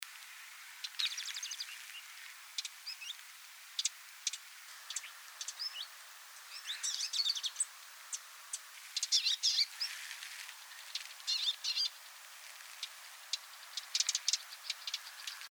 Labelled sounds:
Palestine Sunbird (Cinnyris osea)
- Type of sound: call, song
- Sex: male
- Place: KM20, Flamingo Pools, Eilat, Israel
- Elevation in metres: 20
- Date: 2023-01-14 10:30